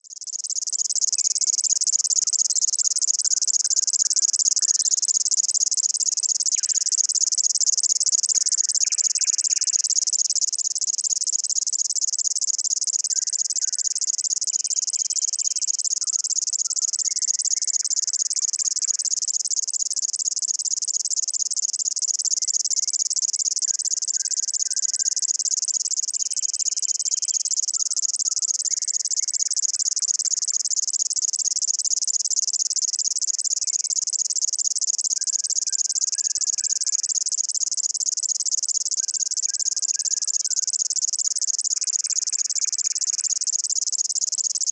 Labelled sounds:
River Warbler (Locustella fluviatilis)
- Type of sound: song
- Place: Palupõhja, Puhja Parish, Tartu maakond, Estonia
- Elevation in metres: 40
- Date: 2022-05-27 22:30